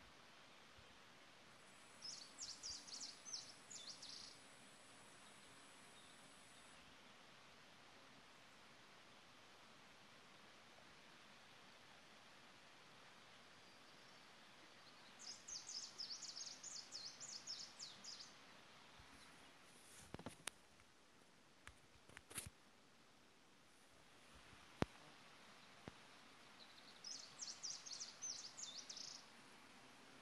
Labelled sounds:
Green Warbler (Phylloscopus nitidus)
- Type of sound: song